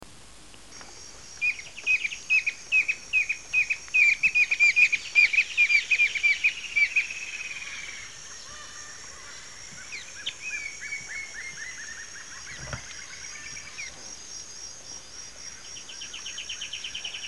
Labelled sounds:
Klages's Antwren (Myrmotherula klagesi)
- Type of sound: call, song
- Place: Anavilhanas Archipelago, Amazonas, Brazil
- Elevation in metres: 10
- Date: 1996-11-18 08:30